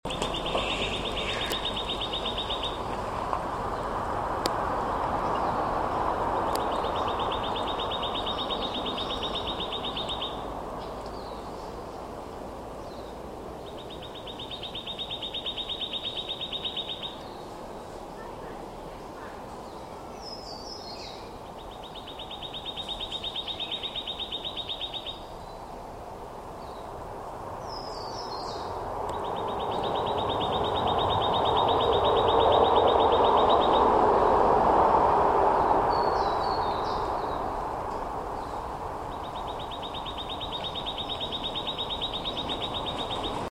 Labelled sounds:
Pied Monarch (Arses kaupi)
- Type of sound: song
- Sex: male
- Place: Crater Lakes National Park (near Lake Barrine), Queensland, Australia
- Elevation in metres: 750
- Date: 2014-10-05 15:00
- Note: A responsive male, came in to brief playback